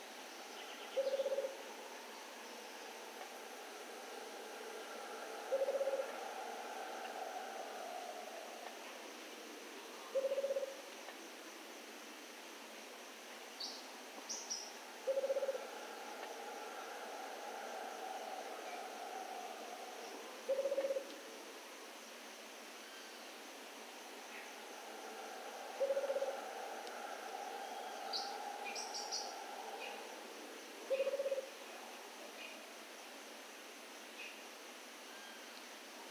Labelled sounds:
Rufous-capped Motmot (Baryphthengus ruficapillus)
- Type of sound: song